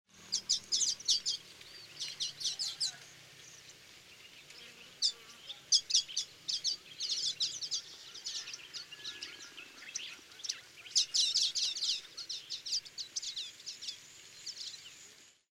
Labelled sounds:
Black-rumped Waxbill (Estrilda troglodytes)
- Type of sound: call
- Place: Kunkilling Forest Reserve, Fulladu West, Central River, Gambia
- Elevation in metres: 10
- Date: 2018-06-23 08:00